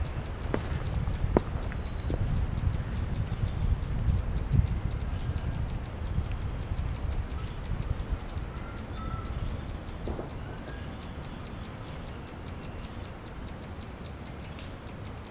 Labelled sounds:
Cinnamon Hummingbird (Amazilia rutila)
- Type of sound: call
- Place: Ecoparque El Espino, La Libertad, El Salvador
- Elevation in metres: 1100
- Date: 2016-12-26 10:30
- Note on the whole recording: Dry secondary forest, overgrown coffee plantation. Recording amplified 4x